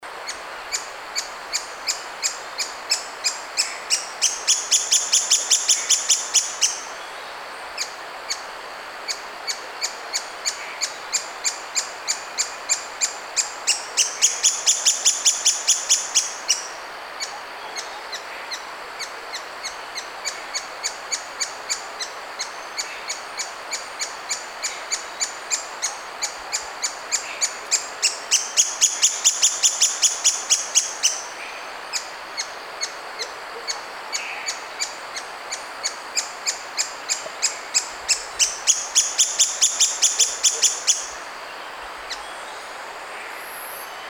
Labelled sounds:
Scaly-throated Foliage-gleaner (Anabacerthia variegaticeps)
- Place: Cusuco National Park, Honduras
- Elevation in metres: 1850
- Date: 2021-05-30 06:00